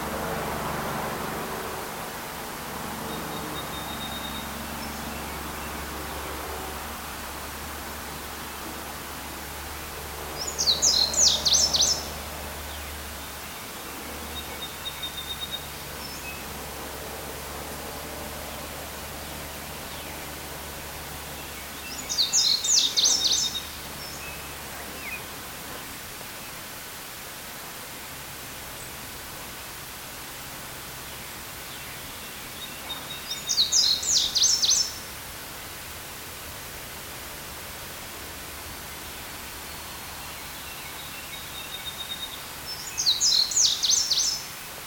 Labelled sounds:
Indigo Bunting (Passerina cyanea)
- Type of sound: subsong